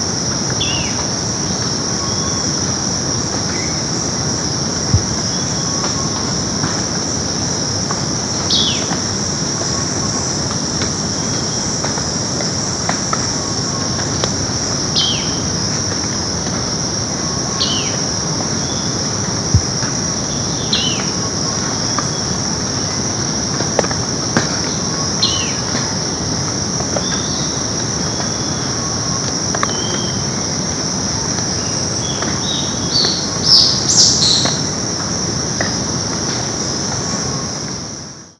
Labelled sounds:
Golden-headed Manakin (Ceratopipra erythrocephala)